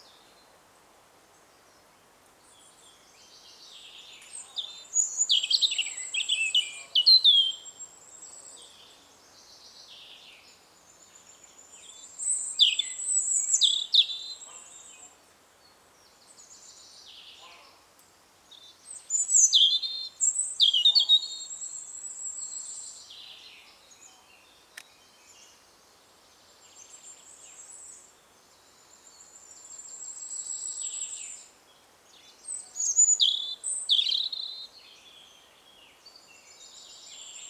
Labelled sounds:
European Robin (Erithacus rubecula)
- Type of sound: song